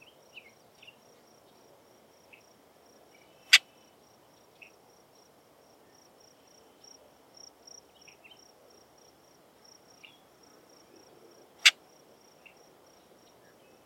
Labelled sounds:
Brewer's Blackbird (Euphagus cyanocephalus)